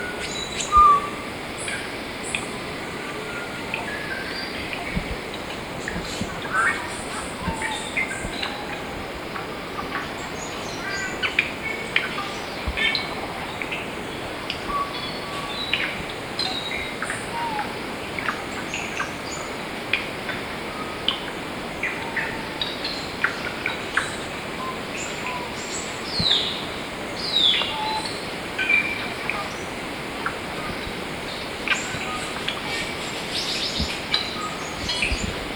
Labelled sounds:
White-necked Myna (Streptocitta albicollis)
- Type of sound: call
- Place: Lore Lindu National Park, Sulawesi, Indonesia
- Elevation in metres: 1900
- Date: 1997-08-12
- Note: An array of bubbling and other calls